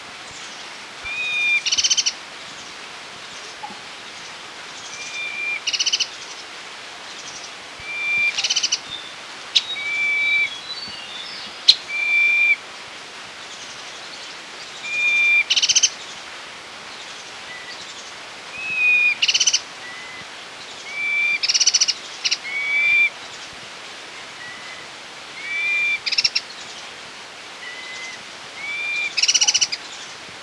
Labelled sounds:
Streaked Wren-Babbler (Gypsophila brevicaudata)
- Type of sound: call
- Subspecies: leucosticta
- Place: Cameron Highlands (near Tanah Rata), Pahang, Malaysia
- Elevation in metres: 1800
- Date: 1984-07-28 14:45